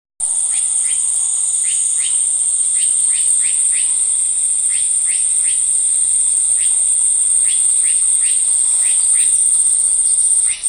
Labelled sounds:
White-tailed Ant Thrush (Neocossyphus poensis)
- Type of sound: call
- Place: Parc National de la Forêt du Banco, Abidjan, Ivory Coast
- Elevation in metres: 30
- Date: 2020-06-07 11:00